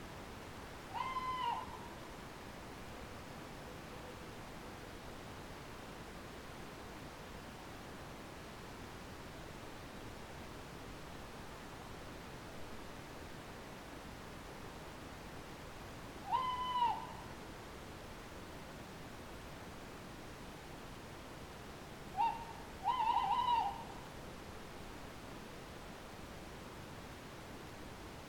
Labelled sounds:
Tawny Owl (Strix aluco)
- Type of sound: call, song
- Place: Great Britain (near London), Greater London, England, United Kingdom
- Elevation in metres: 70
- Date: 2020-11-29 02:00